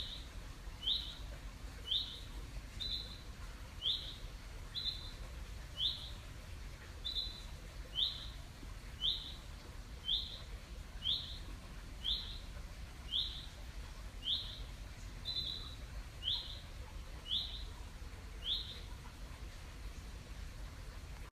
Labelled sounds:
Common Chaffinch (Fringilla coelebs)
- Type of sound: call